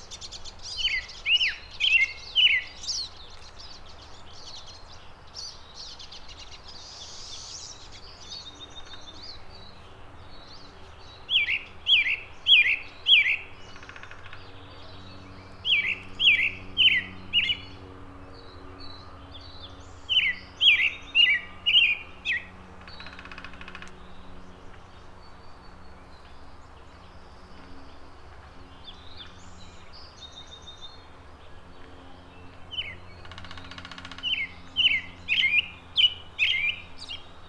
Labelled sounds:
American Robin (Turdus migratorius)
- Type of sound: song